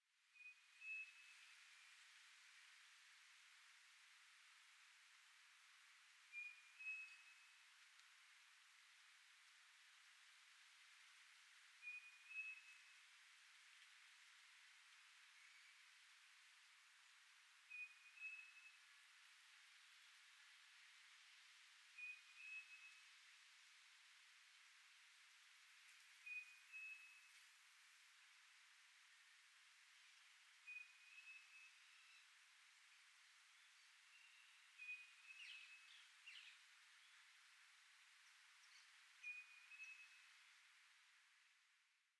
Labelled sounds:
Striped Cuckoo (Tapera naevia)
- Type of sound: call
- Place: Santa Ana, Provincia de San José (United World College Costa Rica), Costa Rica
- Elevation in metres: 900
- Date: 2017-01-27 08:00